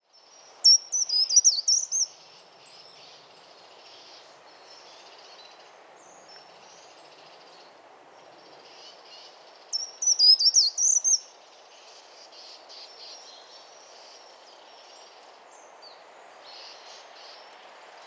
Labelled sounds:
Short-toed Treecreeper (Certhia brachydactyla)
- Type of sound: song
- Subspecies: harterti
- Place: Pozantı, Adana, Turkey
- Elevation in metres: 1700
- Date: 2020-12-17 11:05
- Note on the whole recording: Same bird as XC611458 and XC611463. High-pass filtered (1000Hz, 6dB). r-05 + pro-mini